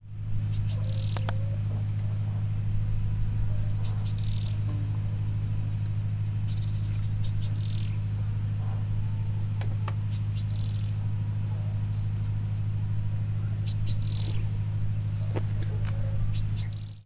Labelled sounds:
Chattering Cisticola (Cisticola anonymus)
- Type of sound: song
- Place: Ouesso, Sangha, Congo (Brazzaville)
- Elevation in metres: 500
- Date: 2019-10-26